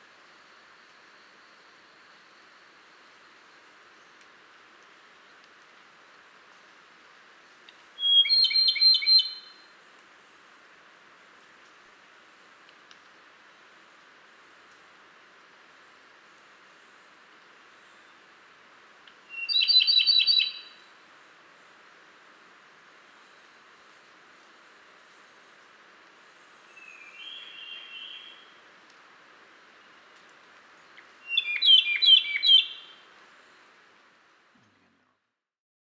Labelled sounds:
Ryukyu Robin (Larvivora komadori)
- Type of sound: song